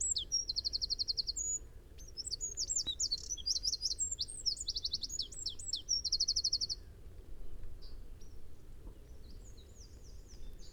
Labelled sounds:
Eurasian Wren (Troglodytes troglodytes)
- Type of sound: song
- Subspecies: troglodytes
- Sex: male
- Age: adult
- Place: Ryedale District (near Helperthorpe), North Yorkshire, England, United Kingdom
- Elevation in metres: 90
- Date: 2020-03-07 06:39
- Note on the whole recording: Wren song ... parabolic ... background noise ... rain